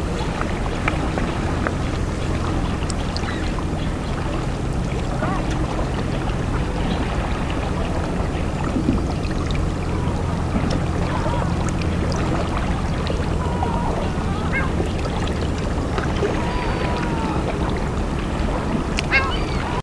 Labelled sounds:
Heermann's Gull (Larus heermanni)
- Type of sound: call